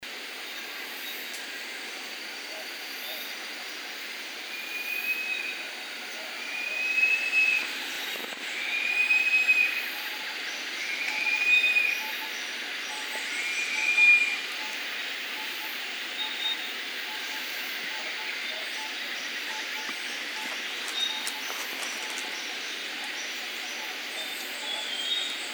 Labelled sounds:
Crested Partridge (Rollulus rouloul)
- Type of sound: song
- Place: Bakalalan-Bario Rd, Sarawak, Indonesia
- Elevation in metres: 1200
- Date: 2014-04-13 08:50